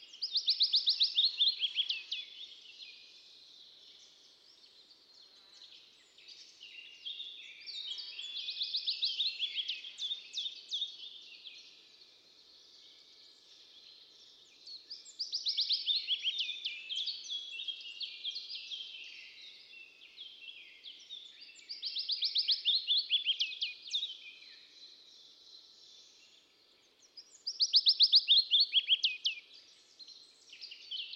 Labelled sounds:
Willow Warbler (Phylloscopus trochilus)